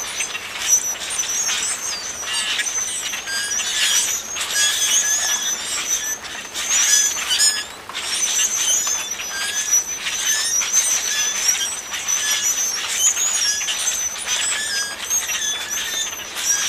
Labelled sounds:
Common Grackle (Quiscalus quiscula)